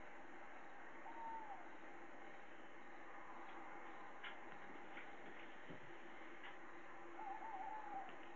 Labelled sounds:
Tawny Owl (Strix aluco)
- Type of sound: song
- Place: Vielmur-sur-Agout, Tarn, Occitanie, France
- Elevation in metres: 160
- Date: 2013-06-04 22:30